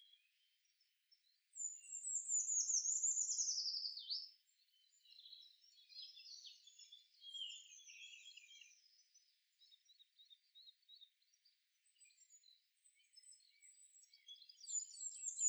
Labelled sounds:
Eurasian Treecreeper (Certhia familiaris)
- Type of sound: song
- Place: Dahme-Spreewald (near Heidesee), Brandenburg, Germany
- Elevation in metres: 40
- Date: 2024-04-09 06:53